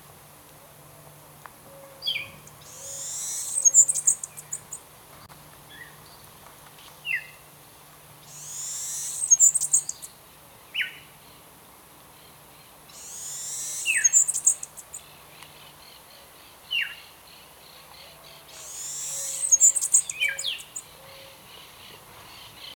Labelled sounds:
Bananaquit (Coereba flaveola)
- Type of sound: song